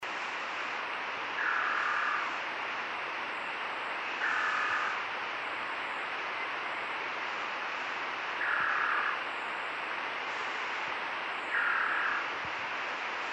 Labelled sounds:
Black-throated Trogon (Trogon rufus)
- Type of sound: alarm call, call
- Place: Estação Ecológica de Bananal, Bananal, São Paulo, Brazil
- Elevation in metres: 1350
- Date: 1995-03-18 7:40
- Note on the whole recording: DCB 069-5